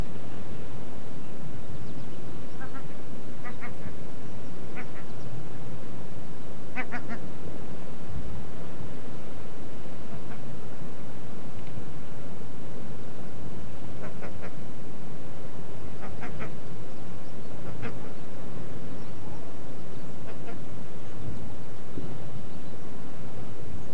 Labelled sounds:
Great Black-backed Gull (Larus marinus)
- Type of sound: flight call
- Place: Derrynafinnia, County Cork, Ireland
- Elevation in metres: 10
- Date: 2021-05-07 8:00